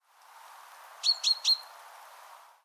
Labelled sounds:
Great Tit (Parus major)
- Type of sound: call
- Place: Järveküla, Tarvastu Parish, Viljandi County, Estonia
- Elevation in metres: 0
- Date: 2020-12-31 13:30
- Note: Pink-pink-pink call. HPF, NR